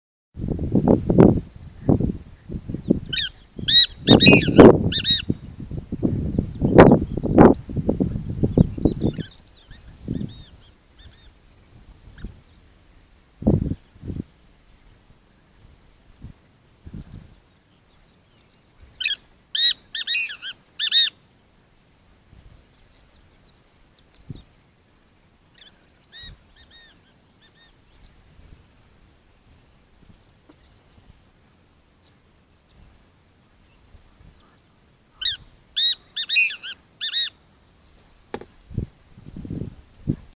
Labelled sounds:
Black Francolin (Francolinus francolinus)
- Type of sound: call
- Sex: male
- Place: Goksu delta, Turkey
- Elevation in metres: 0
- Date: 2013-04-06 08:00
- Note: Hello, Goksu Delta is beautiful field every time for Birdwatcher . Thanks for your listen